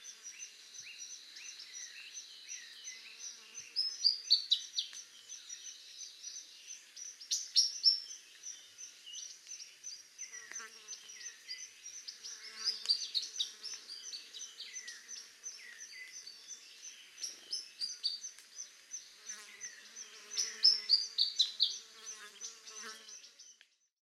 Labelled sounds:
Ashy Flycatcher (Muscicapa caerulescens)